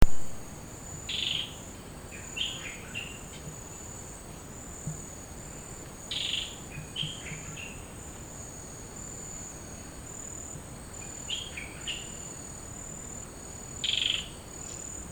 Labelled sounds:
Pin-striped Tit-Babbler (Mixornis gularis)
- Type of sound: call
- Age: adult
- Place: Dawei, Dawei, Tanintharyi Region, Myanmar
- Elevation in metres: 170
- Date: 2015-05-09 08:00